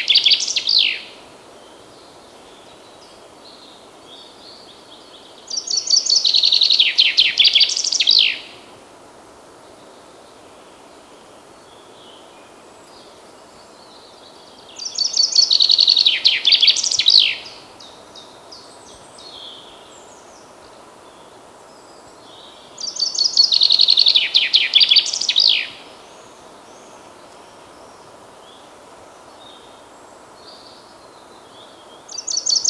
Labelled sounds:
Common Chaffinch (Fringilla coelebs)
- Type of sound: song